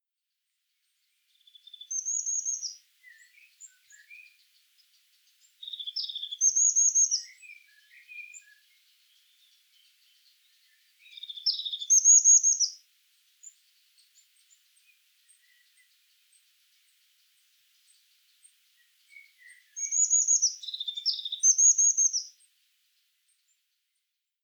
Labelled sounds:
European Crested Tit (Lophophanes cristatus)
- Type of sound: call, song
- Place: Breitenau, Bas-Rhin, Alsace, France
- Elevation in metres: 460
- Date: 2017-04-18 17:09